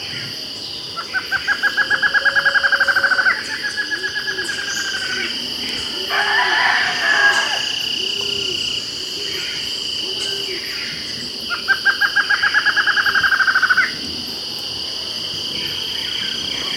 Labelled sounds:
Lined Antshrike (Thamnophilus tenuepunctatus)
- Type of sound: song
- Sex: male
- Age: adult
- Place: Plataforma, San Martin, Peru
- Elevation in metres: 1600
- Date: 2022-11-09 07:00